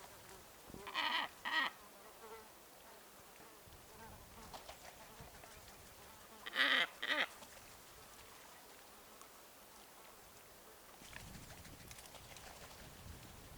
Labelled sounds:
Glossy Ibis (Plegadis falcinellus)
- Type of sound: call, flight call
- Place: Doñana National Park (near Almonte), Huelva, Andalucía, Spain
- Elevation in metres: 0
- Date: 2013-03-04 10:00
- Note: Call before take off, noise of wings during take off (due to Black kite overhead pass). Sennheiser ME66